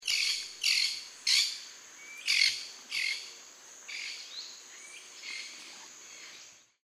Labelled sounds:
Maroon-tailed Parakeet (Pyrrhura melanura)
- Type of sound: call
- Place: Matraca trail, Inirida, Guainia, Colombia
- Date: 2021-11-20 16:30